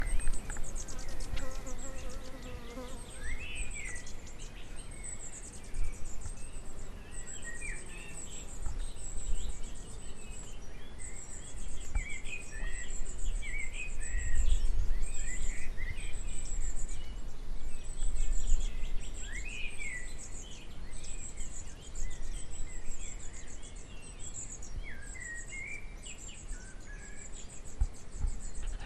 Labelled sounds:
Long-tailed Tit (Aegithalos caudatus)
- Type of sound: song
- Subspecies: europaeus
- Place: Municipality of Bela Palanka (near Gradište), Pirotski Okrug, Serbia
- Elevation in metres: 600
- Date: 2018-05-11 07:30